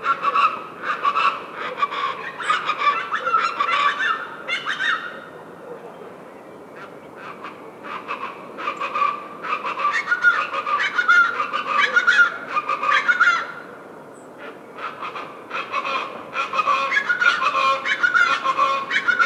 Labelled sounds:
Plain Chachalaca (Ortalis vetula)
- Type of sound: song